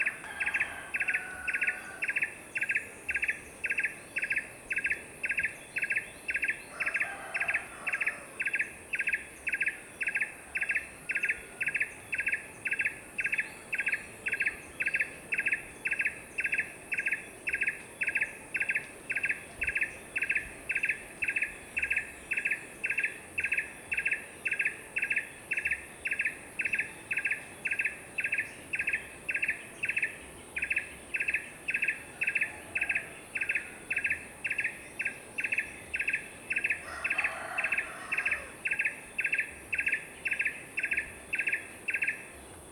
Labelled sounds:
Yellow-eared Barbet (Psilopogon australis)
- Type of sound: song